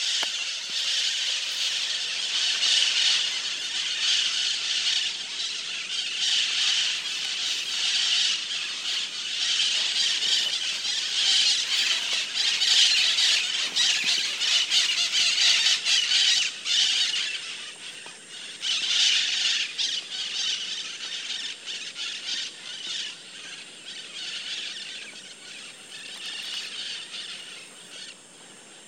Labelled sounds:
White-eyed Parakeet (Psittacara leucophthalmus)
- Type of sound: flight call
- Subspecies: leucophthalmus
- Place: Floresta Estadual Rio Preto-Jacundá, Machadinho d'Oeste, Rondônia, Brazil
- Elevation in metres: 80
- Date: 2018-07-24 17:00